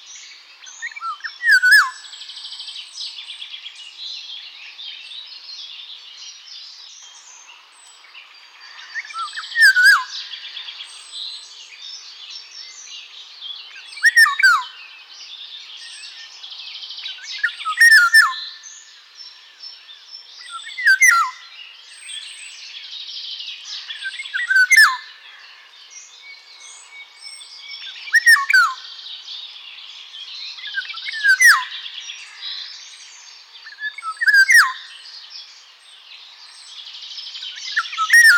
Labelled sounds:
Eurasian Golden Oriole (Oriolus oriolus)
- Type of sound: song